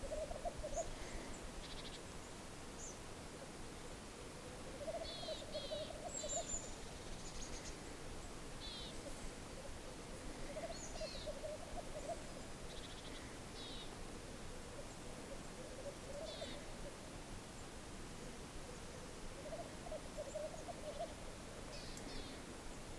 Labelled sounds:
Black Grouse (Lyrurus tetrix)
- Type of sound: song
- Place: Långmyren, Skyttorp-Knypplan, Uppland, Sweden
- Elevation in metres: 50
- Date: 2014-08-30 07:00